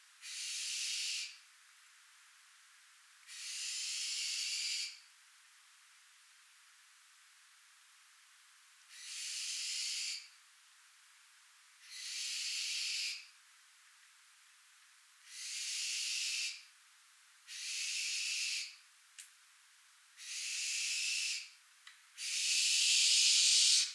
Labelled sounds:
Western Barn Owl (Tyto alba)